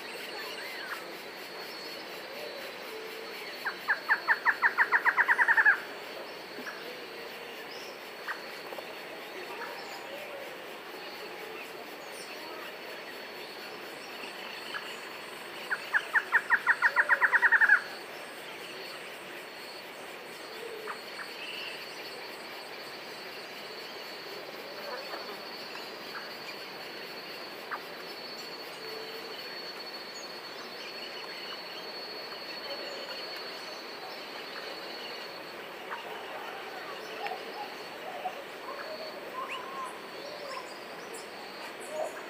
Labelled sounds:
Bar-crested Antshrike (Thamnophilus multistriatus)
- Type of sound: song